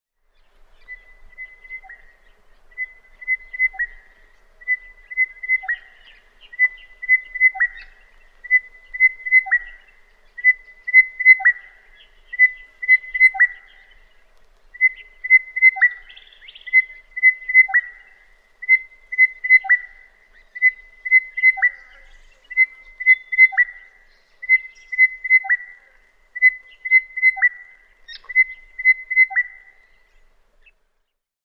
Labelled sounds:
Crested Bellbird (Oreoica gutturalis)
- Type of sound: song
- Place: Old Calder Highway, Hattah, Victoria, Australia
- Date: 2023-10-19 09:00